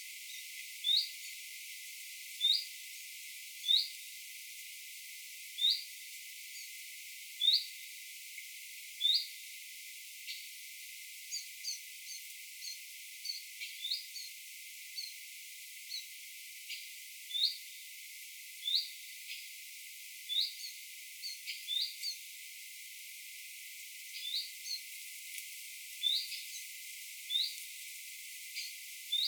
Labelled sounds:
Common Chiffchaff (Phylloscopus collybita)
- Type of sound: call